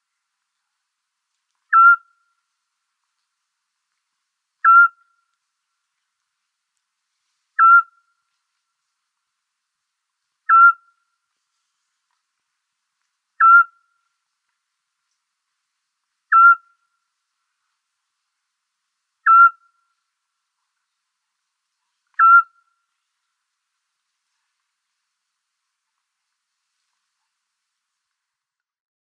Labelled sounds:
Eurasian Scops Owl (Otus scops)
- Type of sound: song